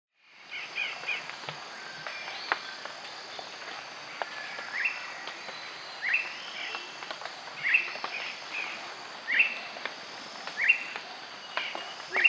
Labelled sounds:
Spotted Honeyeater (Xanthotis polygrammus)
- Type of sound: call
- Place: Agogo Range, Southern Highlands Province, Papua New Guinea
- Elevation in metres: 1400
- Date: 2022-09-17 07:15